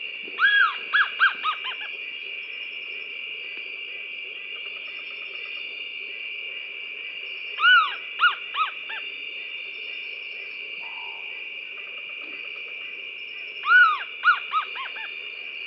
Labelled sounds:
Moluccan Owlet-nightjar (Aegotheles crinifrons)
- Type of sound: call
- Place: Foli, Halmahera, Indonesia
- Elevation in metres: 120
- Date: 2017-07-07 20:00